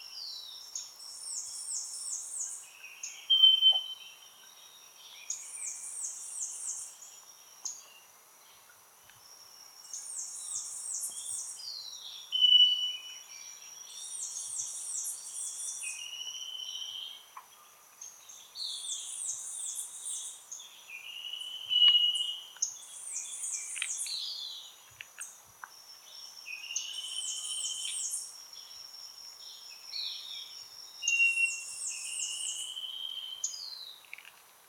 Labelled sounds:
Southern Nightingale-Wren (Microcerculus marginatus)
- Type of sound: song